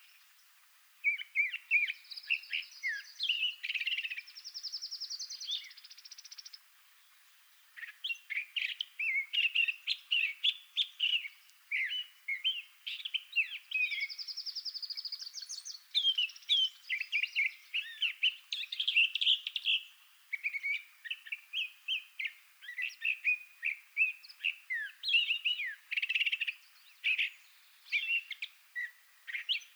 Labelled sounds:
Crissal Thrasher (Toxostoma crissale)
- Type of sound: song